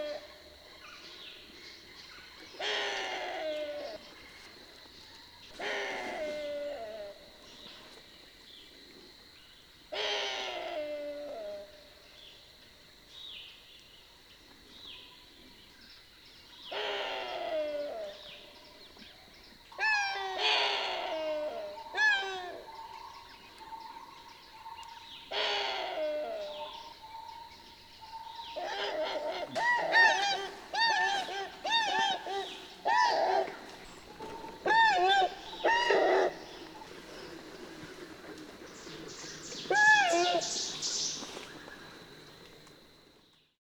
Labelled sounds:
Giant Ibis (Pseudibis gigantea)
- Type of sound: call